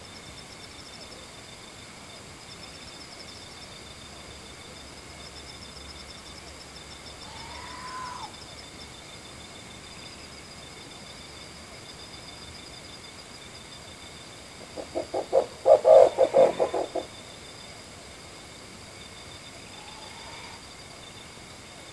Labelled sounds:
Rusty-barred Owl (Strix hylophila)